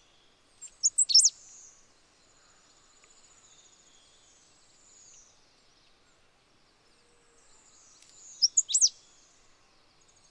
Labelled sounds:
Tytler's Leaf Warbler (Phylloscopus tytleri)
- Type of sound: song